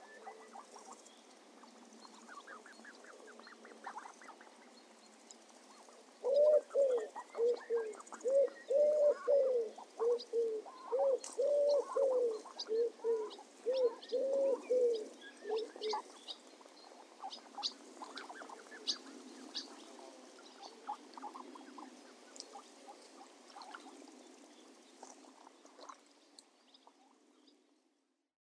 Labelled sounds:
Common Wood Pigeon (Columba palumbus)
- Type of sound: song